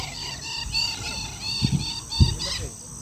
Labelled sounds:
African Jacana (Actophilornis africanus)
- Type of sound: call
- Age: adult
- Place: West Kolwa (near Kisumu), Kisumu Central, Kisumu County, Kenya
- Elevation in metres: 1100
- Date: 2023-06-06 07:30